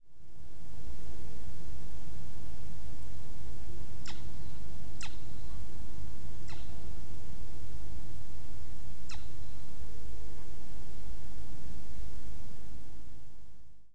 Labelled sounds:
Boreal Owl (Aegolius funereus)
- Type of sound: nocturnal flight call
- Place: Hällögern; Västerbotten, Sweden
- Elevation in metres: 10
- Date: 2022-08-24 01:00